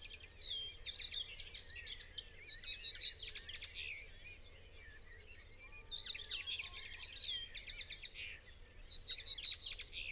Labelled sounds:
Yellowhammer (Emberiza citrinella)
- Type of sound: song